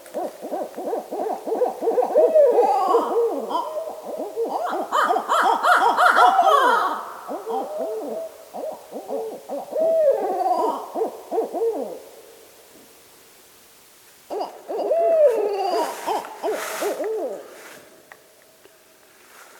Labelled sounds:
Barred Owl (Strix varia)
- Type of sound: duet
- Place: Dunbar (near Pembine), Marinette County, Wisconsin, United States
- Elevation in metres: 300
- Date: 2021-10-18 20:00